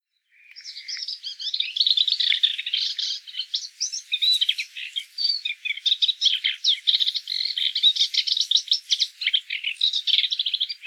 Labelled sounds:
Moustached Warbler (Acrocephalus melanopogon)
- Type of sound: song
- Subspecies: mimicus
- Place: Akkol lake, Zhambyl province, Kazakhstan
- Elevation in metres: 400
- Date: 2016-05-22 06:00